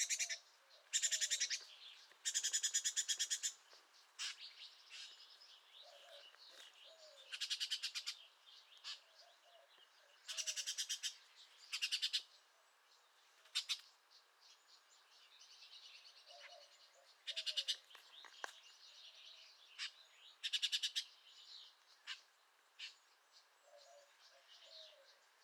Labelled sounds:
Bullock's Oriole (Icterus bullockii)
- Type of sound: begging call